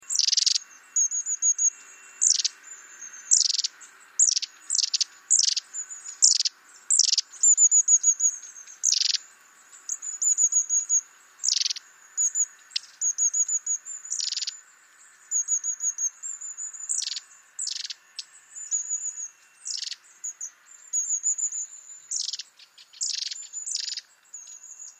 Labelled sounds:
Long-tailed Tit (Aegithalos caudatus)
- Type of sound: call
- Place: Can Jorba_PN Montserrat, Catalunya, Spain
- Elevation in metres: 500
- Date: 2013-09-07 09:04